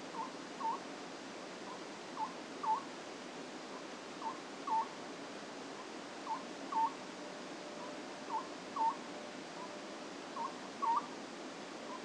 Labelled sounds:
Oriental Scops Owl (Otus sunia)